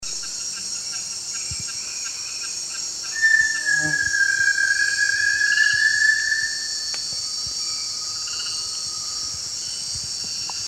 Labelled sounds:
Variegated Tinamou (Crypturellus variegatus)
- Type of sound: song
- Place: Napo: 'Gareno (Guaponi) Lodge', Ecuador
- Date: 2004-07-12 18:01